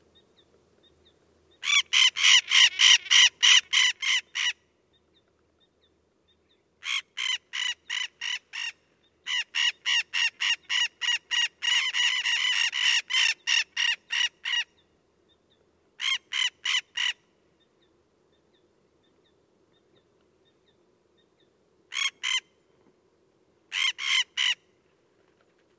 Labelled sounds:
Austral Parakeet (Enicognathus ferrugineus)
- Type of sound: call
- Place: Torres del Paine, XII Region, Chile
- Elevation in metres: 90
- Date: 2015-04-13 07:30